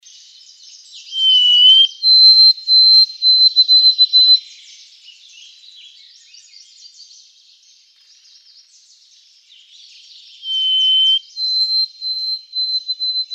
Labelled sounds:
White-throated Sparrow (Zonotrichia albicollis)
- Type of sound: song
- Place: Beatton Provincial Park, British Columbia, Canada
- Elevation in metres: 700
- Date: 2014-06-18 03:34